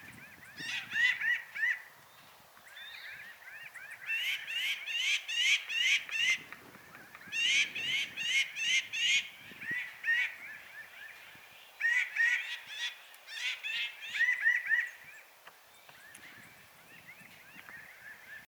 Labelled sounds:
Pinyon Jay (Gymnorhinus cyanocephalus)
- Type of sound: call